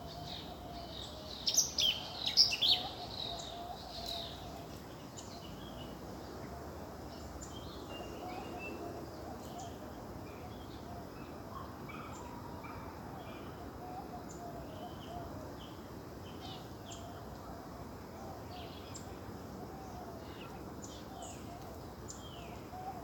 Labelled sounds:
Lemon-bellied Flyrobin (Microeca flavigaster)
- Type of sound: song
- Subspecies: flavigaster
- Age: adult
- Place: Moth Block (Casuarina Coastal Reserve Land Care Group) (near Tiwi), Darwin Municipality, Northern Territory, Australia
- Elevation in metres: 10
- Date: 2021-09-09 08:13